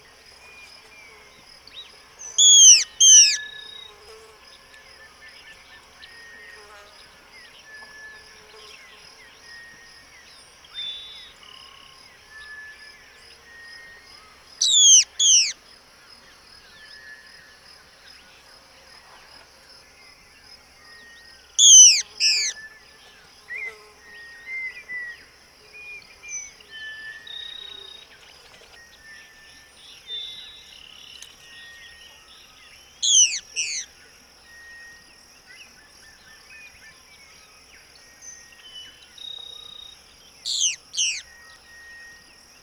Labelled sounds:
Plain-crested Elaenia (Elaenia cristata)
- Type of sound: call